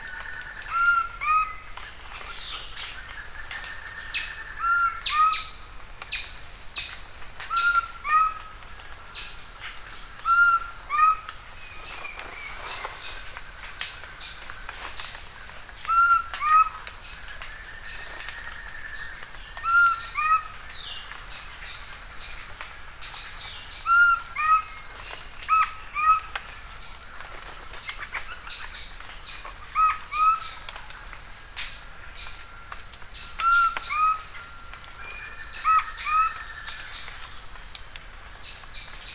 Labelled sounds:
Large-headed Flatbill (Ramphotrigon megacephalum)
- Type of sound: song
- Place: Rio Cristalino Jungle Lodge, Mato Grosso, Brazil
- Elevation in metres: 200
- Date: 2005-07-22 07:30
- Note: ID certainty 100%. (Archiv. tape 372 side B track 45 seq. C)